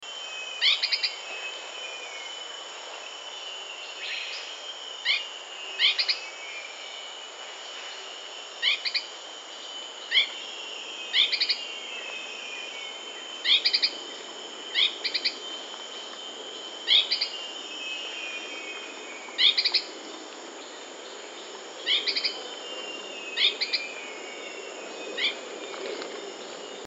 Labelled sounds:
Hairy-backed Bulbul (Tricholestes criniger)
- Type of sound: call
- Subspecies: criniger
- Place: Johor, Panti Forest Reserve, Bunker Trail, cKm5, Malaysia
- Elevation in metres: 50
- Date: 2012-12-08 12:05